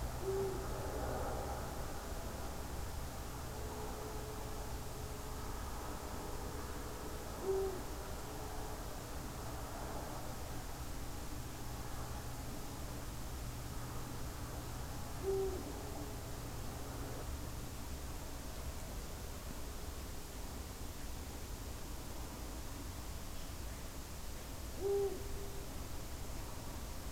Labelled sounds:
Eurasian Eagle-Owl (Bubo bubo)
- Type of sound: song
- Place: Cuenca Alta del Manzanares (near Soto del Real), Madrid, Comunidad de Madrid, Spain
- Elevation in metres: 950
- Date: 2022-11-03 06:00
- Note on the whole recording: Se aprecian dos individuos